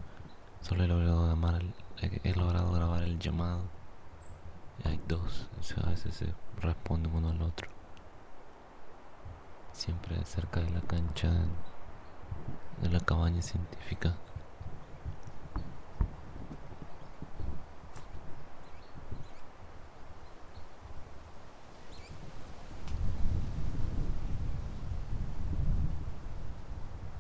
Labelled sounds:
Hammond's Flycatcher (Empidonax hammondii)
- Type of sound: call